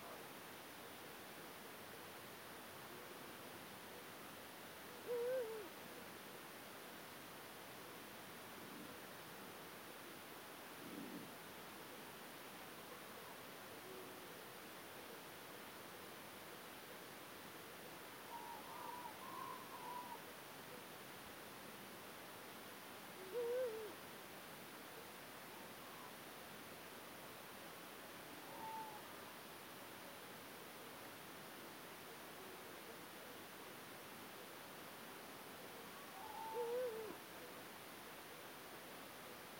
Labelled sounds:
Eurasian Eagle-Owl (Bubo bubo)
- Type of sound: song